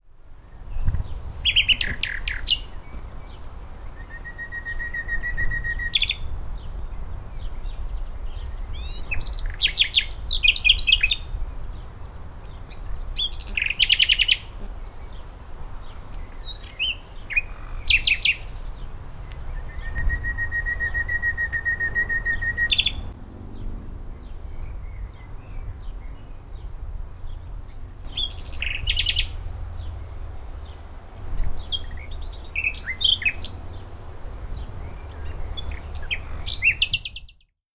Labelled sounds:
Common Nightingale (Luscinia megarhynchos)
- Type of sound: song
- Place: Roma, Città Metropolitana di Roma, Lazio, Italy
- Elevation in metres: 30
- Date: 2017-05-03 16:00